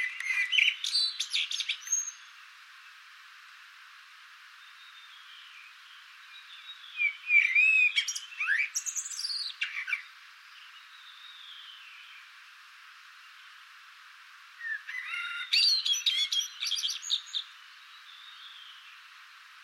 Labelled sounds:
Common Blackbird (Turdus merula)
- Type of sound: song